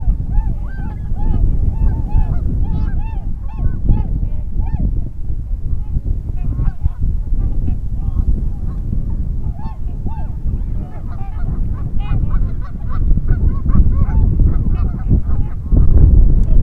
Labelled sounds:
Trumpeter Swan (Cygnus buccinator)
- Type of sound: call
- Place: Swift Dam Area, Pondera County, Montana, United States
- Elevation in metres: 1400
- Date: 2016-11-19 17:28